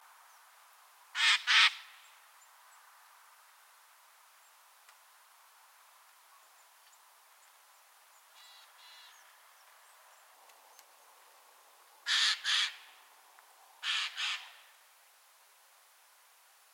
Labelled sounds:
Eurasian Jay (Garrulus glandarius)
- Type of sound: alarm call, call
- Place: Straumsbukta SNI, Norway
- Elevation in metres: 10
- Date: 2015-12-27 12:30
- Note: Røde VideoMicro video Microphone tested with Zoom H6 Filtered with HighPass Filter 660Khz 24db in Audacity to remove noise